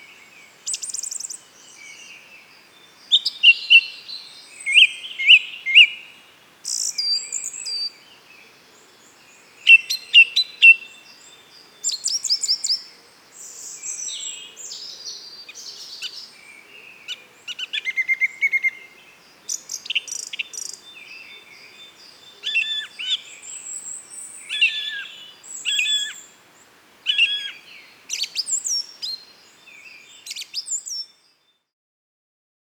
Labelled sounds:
Song Thrush (Turdus philomelos)
- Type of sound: song